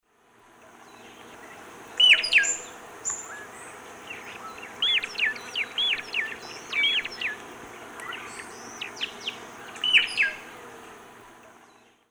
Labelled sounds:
Scrub Blackbird (Dives warczewiczi)
- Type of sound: song
- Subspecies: warczewiczi
- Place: Guayas: Cerro Blanco, Ecuador
- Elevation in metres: 50